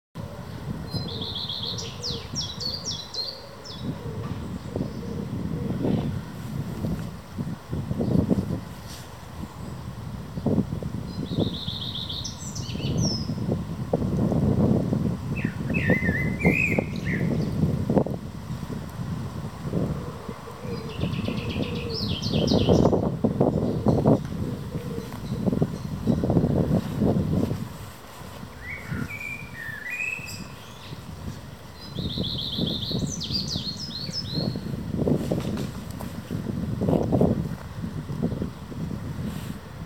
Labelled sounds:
Common Redstart (Phoenicurus phoenicurus)
- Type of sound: mimicry/imitation, song
- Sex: male
- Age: adult
- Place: Chalon-sur-Saône, Saône-et-Loire, Bourgogne-Franche-Comté, France
- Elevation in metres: 180
- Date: 2020-04-15 10:30